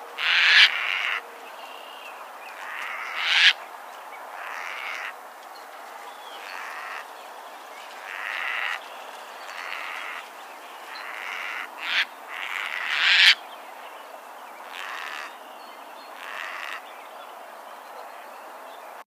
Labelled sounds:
Caspian Tern (Hydroprogne caspia)
- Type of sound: call